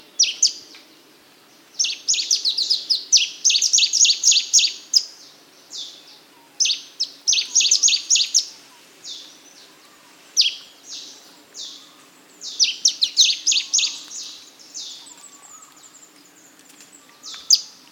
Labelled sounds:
Rufescent Prinia (Prinia rufescens)
- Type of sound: call, song
- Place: Sabsadao Station, Thablan National Park, Thailand
- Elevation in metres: 280
- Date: 2014-03-11 09:00